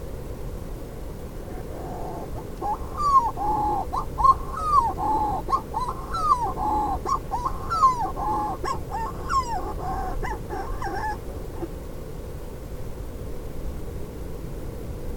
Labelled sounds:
Manx Shearwater (Puffinus puffinus)
- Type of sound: call, song
- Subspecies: puffinus
- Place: Skellig Michael, County Kerry, Ireland
- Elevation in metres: 100
- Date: 2021-07-28 22:00